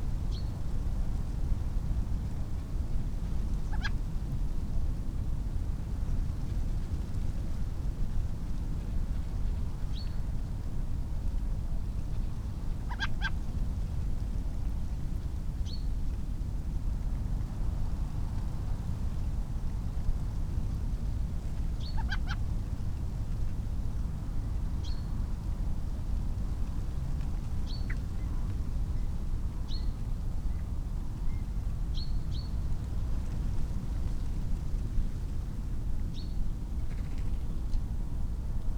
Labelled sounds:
Fieldfare (Turdus pilaris)